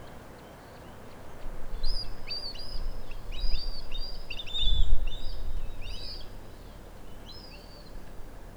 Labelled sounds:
Water Thick-knee (Burhinus vermiculatus)
- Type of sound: call
- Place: Mpala Safari Lodge, South Africa
- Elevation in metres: 360
- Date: 2018-11-12 08:04